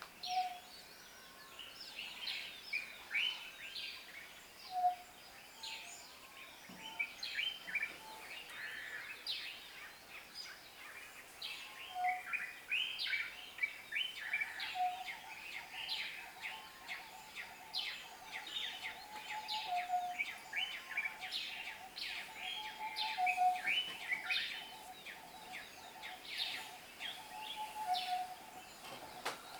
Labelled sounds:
African Blue Flycatcher (Elminia longicauda)
- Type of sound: song